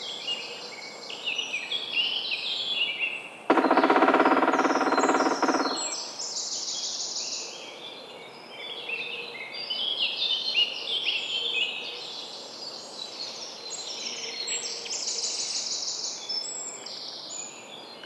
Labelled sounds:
Black Woodpecker (Dryocopus martius)
- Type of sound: drumming